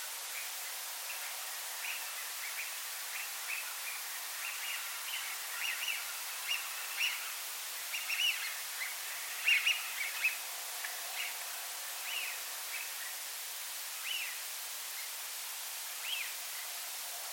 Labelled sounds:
Eurasian Wigeon (Mareca penelope)
- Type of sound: flight call, nocturnal flight call
- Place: Farncombe, Surrey, England, United Kingdom
- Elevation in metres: 40
- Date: 2020-03-25 20:58